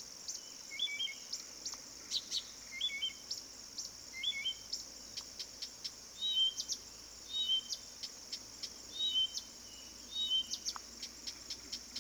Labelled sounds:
Blyth's Reed Warbler (Acrocephalus dumetorum)
- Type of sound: song